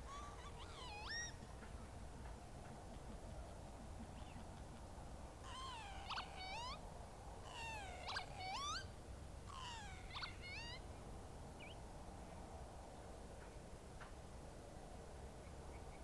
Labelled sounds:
Northern Lapwing (Vanellus vanellus)